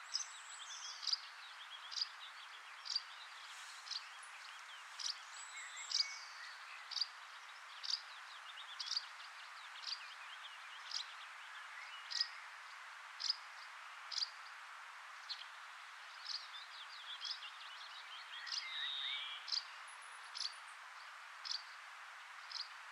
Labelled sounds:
White Wagtail (Motacilla alba)
- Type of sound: call
- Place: Sweden Falsterbo bird observatory and ringing station, Sweden
- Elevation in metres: 8
- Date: 2010-05-28 16:59